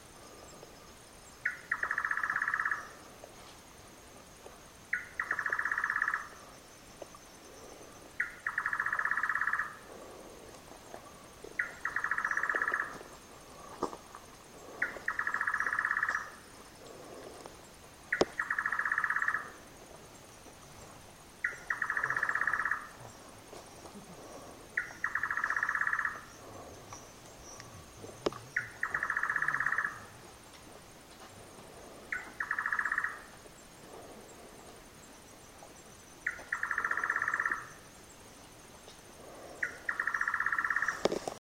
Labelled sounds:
Madagascar Nightjar (Caprimulgus madagascariensis)
- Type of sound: call